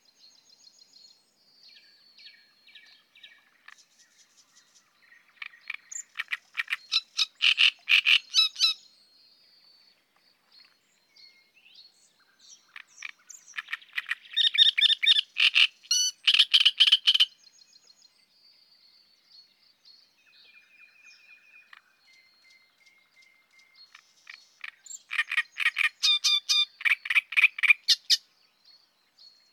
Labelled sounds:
Great Reed Warbler (Acrocephalus arundinaceus)
- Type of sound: song